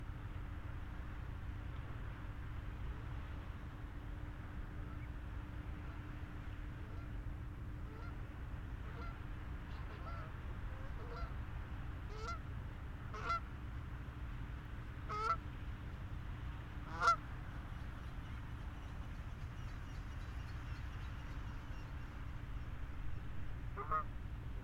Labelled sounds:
Canada Goose (Branta canadensis)
- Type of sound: call, flight call
- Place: Grenen, Skagen, Frederikshavn Municipality, North Denmark Region, Denmark
- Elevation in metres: 0
- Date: 2022-08-14 08:30
- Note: migrating flock of 5 birds (plus one Greylag Goose) approaching